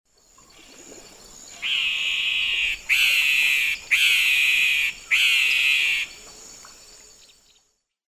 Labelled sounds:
Black-capped Donacobius (Donacobius atricapilla)
- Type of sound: call
- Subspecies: nigrodorsalis
- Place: Orellana: Laguna Añangu ('Napo Wildlife Center'), s-bank Río Napo, Ecuador
- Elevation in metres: 225